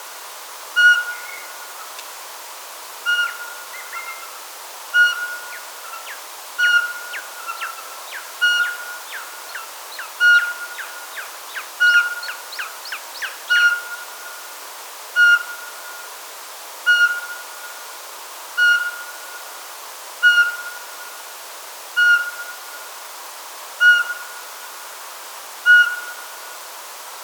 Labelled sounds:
Eurasian Pygmy Owl (Glaucidium passerinum)
- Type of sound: song